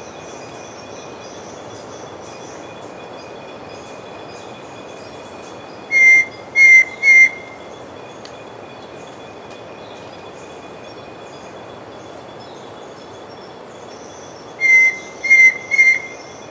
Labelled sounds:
White-bellied Antpitta (Grallaria hypoleuca)